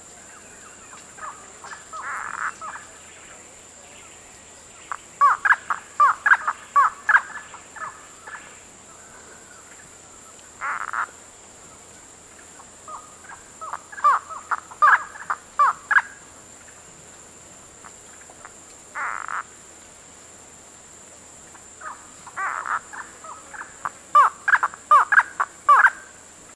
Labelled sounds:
Manu Antbird (Cercomacra manu)